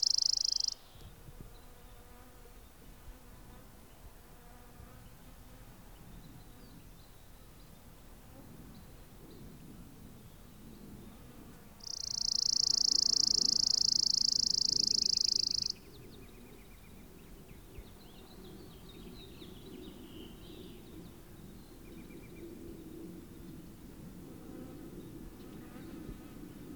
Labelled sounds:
Chipping Sparrow (Spizella passerina)
- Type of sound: song